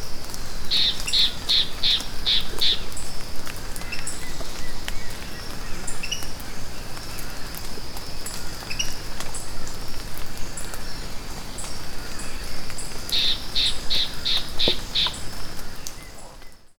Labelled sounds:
Bertoni's Antbird (Drymophila rubricollis)
- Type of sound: call